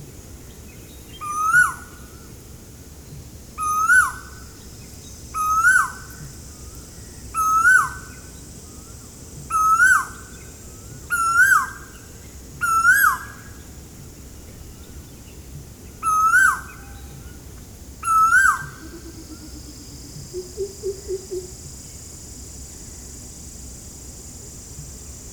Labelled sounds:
Asian Koel (Eudynamys scolopaceus)
- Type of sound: call